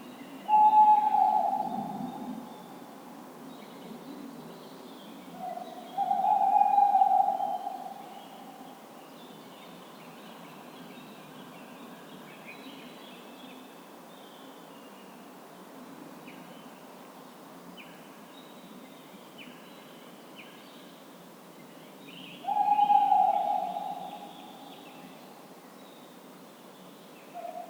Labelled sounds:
Tawny Owl (Strix aluco)
- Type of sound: song